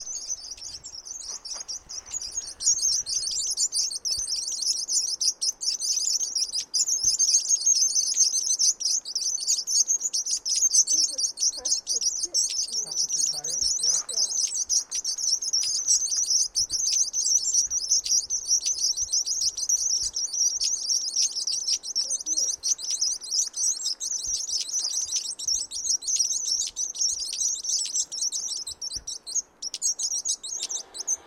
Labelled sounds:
Thorn-tailed Rayadito (Aphrastura spinicauda)
- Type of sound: alarm call
- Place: Hotel Lago de Grey, Torres de Paine, Ultima Esperanza, Región de Magallanes y de la Antártica Chilena, Chile
- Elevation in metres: 90
- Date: 2017-04-07 10:41
- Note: Heard at the edge of forest on the shore of Lago Grey in response to playback of an austral pygmy owl recording. Equipment: Sony PCM-M10 recorder and a Sennheiser ME67 microphone